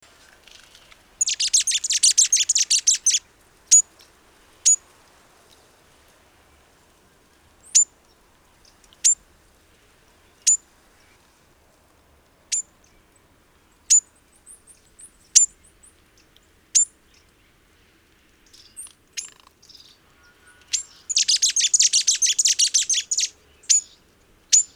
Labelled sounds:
Black-capped Warbling Finch (Microspingus melanoleucus)
- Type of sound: call
- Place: Mataral, Santa Cruz, Bolivia
- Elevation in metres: 1400
- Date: 2013-08-16 16:20
- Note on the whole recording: calls from the same bird as in XC189910, in response to playback